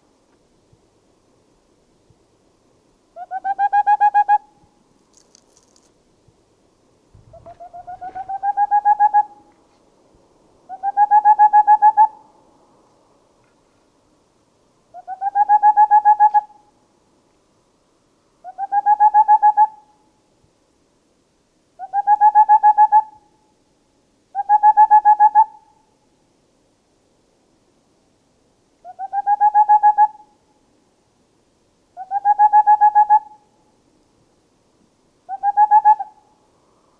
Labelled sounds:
Boreal Owl (Aegolius funereus)
- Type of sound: song